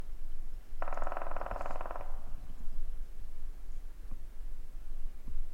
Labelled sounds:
Grey-headed Woodpecker (Picus canus)
- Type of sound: drumming
- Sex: male
- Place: Sanok (near Niebieszczany), sanocki, Województwo podkarpackie, Poland
- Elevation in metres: 440
- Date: 2018-03-24 12:00
- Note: only 1 drumming